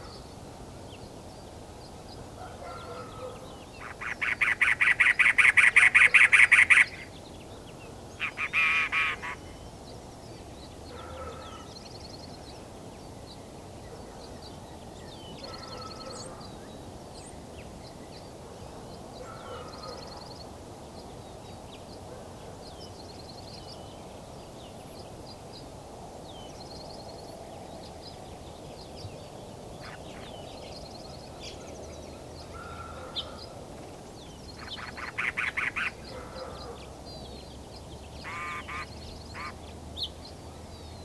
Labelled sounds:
Cactus Wren (Campylorhynchus brunneicapillus)